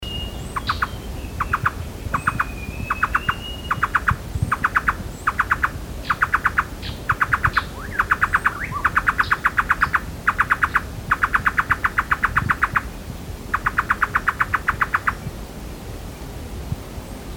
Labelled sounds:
Blackish Tapaculo (Scytalopus latrans)
- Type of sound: song
- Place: Zamora-Chinchipe: Reserva Tapichalaca, Ecuador
- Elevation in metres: 2640
- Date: 2023-11-01 07:11